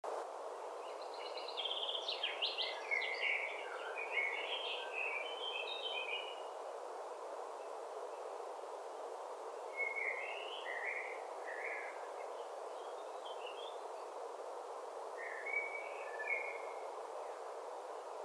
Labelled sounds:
Common Chaffinch (Fringilla coelebs)
- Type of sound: song
- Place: Augsburg, Hugenotten Weg -7brusta.nihol, Germany
- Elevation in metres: 500
- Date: 2016-07-08 07:30